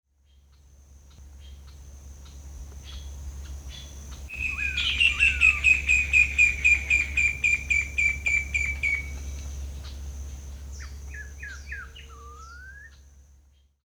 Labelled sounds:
Pale-legged Hornero (Furnarius leucopus)
- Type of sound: song
- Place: Peru Rio Amazon, Loreto, Peru
- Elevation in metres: 100